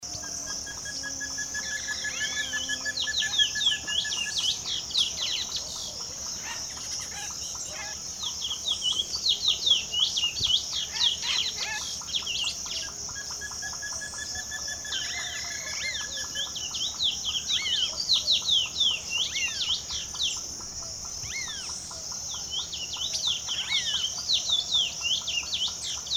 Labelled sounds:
Chestnut-bellied Seed Finch (Sporophila angolensis)
- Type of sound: song
- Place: Iberia, Madre de Dios, Peru
- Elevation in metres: 300
- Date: 2011-11-15 05:45
- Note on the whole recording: Natural song from young male sitting about 3m up at edge of second growth by pasture edge